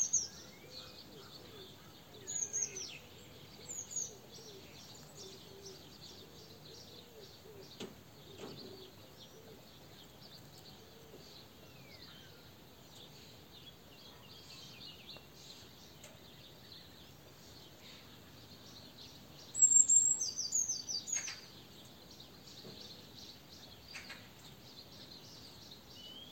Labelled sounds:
Eurasian Blue Tit (Cyanistes caeruleus)